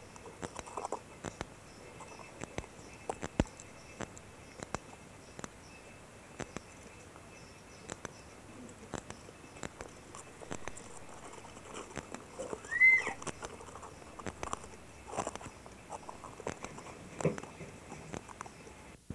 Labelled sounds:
Poecilimon bilgeri
- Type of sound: calling song